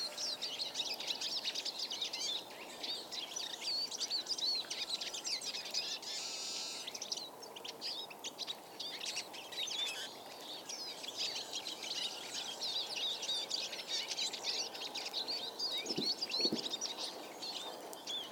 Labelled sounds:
Eurasian Siskin (Spinus spinus)
- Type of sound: call